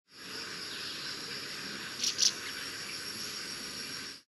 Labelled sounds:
Streaked Bulbul (Ixos malaccensis)
- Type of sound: flight call
- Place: Taman Negara, Pahang, Malaysia
- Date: 2014-05-30 15:00